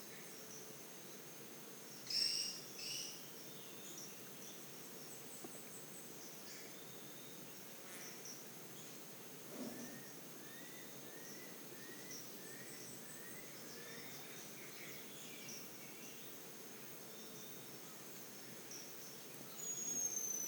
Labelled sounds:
Sharpbill (Oxyruncus cristatus)
- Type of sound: song